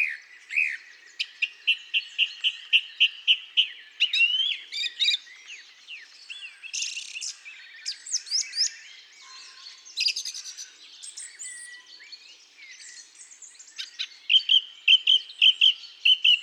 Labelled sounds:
Song Thrush (Turdus philomelos)
- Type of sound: song